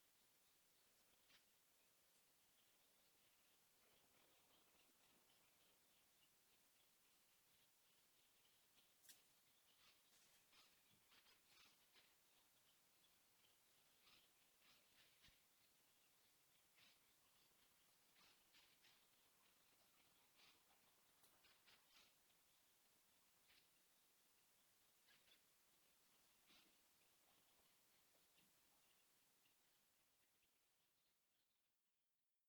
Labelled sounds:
Eurasian Reed Warbler (Acrocephalus scirpaceus)
- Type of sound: song